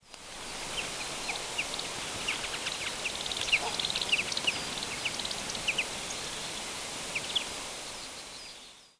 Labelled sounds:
Yellowhammer (Emberiza citrinella)
- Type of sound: call, flight call
- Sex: female, male
- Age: adult
- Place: Viborg, Viborg Municipality, Central Denmark Region, Denmark
- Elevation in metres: 40
- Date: 2023-03-26 17:34
- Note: A small flock resting in a tree before taking off